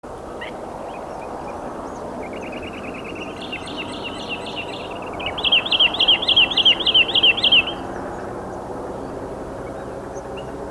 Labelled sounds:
Wood Sandpiper (Tringa glareola)
- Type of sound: song
- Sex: male
- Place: Kazaly District, Kyzylorda Province, Kazakhstan
- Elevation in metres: 90
- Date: 2014-05-16 04:30